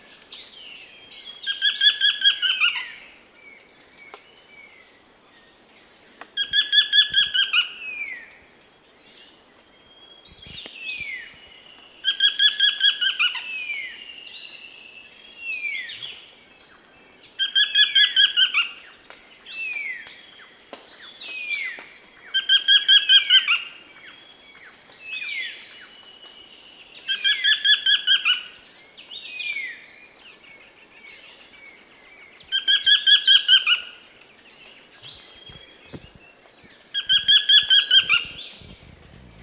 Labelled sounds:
Buff-throated Foliage-gleaner (Automolus ochrolaemus)
- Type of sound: song